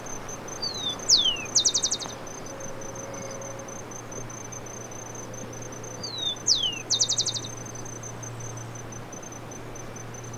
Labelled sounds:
Rufous-collared Sparrow (Zonotrichia capensis)
- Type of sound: song
- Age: adult
- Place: Pava Negra Nature Reserve - Florencia, Caquetá., Colombia
- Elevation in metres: 1400
- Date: 2023-08-21 16:00